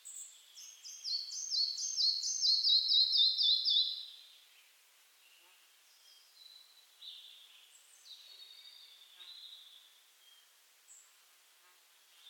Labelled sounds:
Red-breasted Flycatcher (Ficedula parva)
- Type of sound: song